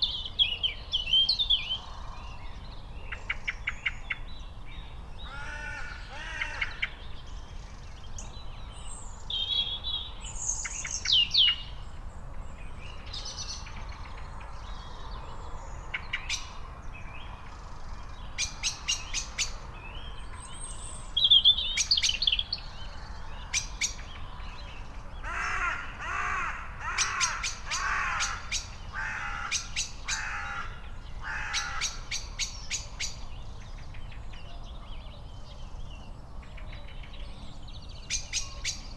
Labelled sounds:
European Robin (Erithacus rubecula)
- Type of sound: song